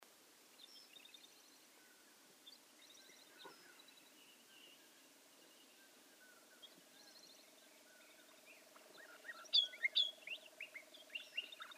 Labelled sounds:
Lesser Nighthawk (Chordeiles acutipennis)
- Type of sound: song
- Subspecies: texensis
- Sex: male
- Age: adult
- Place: Twin Peaks Campground, Organ Pipe Cactus N.M., Pima County, Arizona, United States
- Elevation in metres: 500
- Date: 2019-02-27 06:26
- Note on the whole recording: cloudy, mild dawn; interval altered at 1:44, where I added a section from a recording at 6:15 a.m. in which the nighthawk is also in the background, but I had not recognized it myself yet; song starts to become a little louder after 0:08, perhaps loudest (still very faint) after 0:55; campground and highway noise; surprise to me, not expecting this species this early in spring/in winter